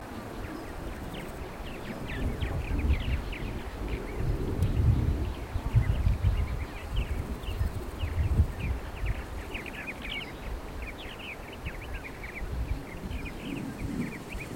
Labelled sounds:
Purple Martin (Progne subis)
- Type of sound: song
- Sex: female, male
- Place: Tejon Ranch, Tunis Ridge, Kern County, California, United States
- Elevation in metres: 1400
- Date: 2017-07-01 15:31
- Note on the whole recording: Recorded in an area of open woodland dominated by valley oak with scattered blue oaks. The birds were in flight roughly 50 meters above us; they were high enough that they were hard to see. Equipment: Sony PCM-M10 recorder and a Sennheiser ME67 microphone. Edits to the file: trimmed at both ends. No amplification